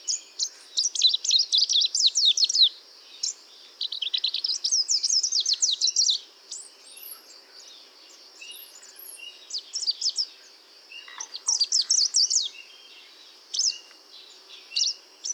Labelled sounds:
Greenish Warbler (Phylloscopus trochiloides)